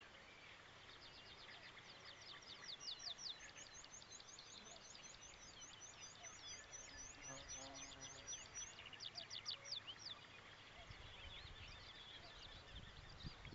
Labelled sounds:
Tree Pipit (Anthus trivialis)
- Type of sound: song
- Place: Poretskiy rayon, Chuvashia, Russian Federation
- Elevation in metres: 80
- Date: 2013-06-09 08:00